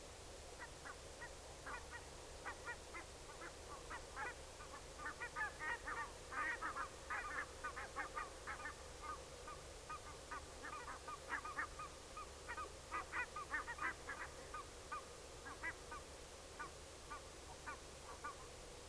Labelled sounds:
Barnacle Goose (Branta leucopsis)
- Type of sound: nocturnal flight call
- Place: Tjele, Viborg Municipality, Central Denmark Region, Denmark
- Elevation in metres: 10
- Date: 2021-11-22 01:30